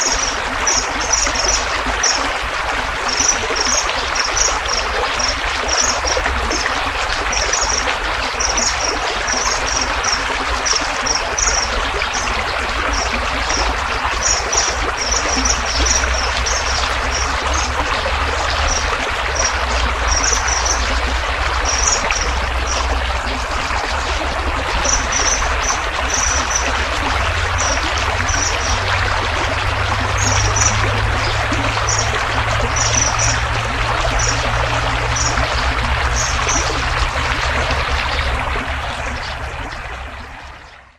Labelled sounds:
Common Kingfisher (Alcedo atthis)
- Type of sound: call